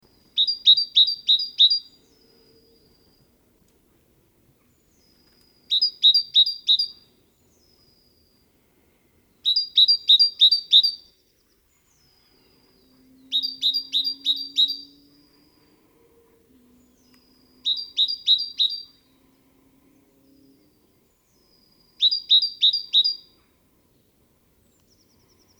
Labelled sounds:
Great Tit (Parus major)
- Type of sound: song
- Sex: male
- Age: adult
- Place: Helgøya, Ringsaker, Hedmark, Norway
- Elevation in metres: 280
- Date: 2022-03-23 14:14